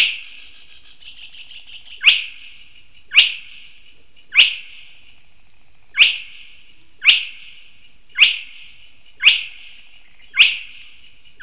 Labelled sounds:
Spotted Crake (Porzana porzana)
- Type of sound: song